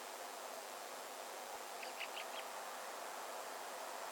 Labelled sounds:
Ring Ouzel (Turdus torquatus)
- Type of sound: nocturnal flight call
- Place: Bekemaheerd, Groningen, Groningen, Netherlands
- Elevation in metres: 0
- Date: 2023-04-23 02:30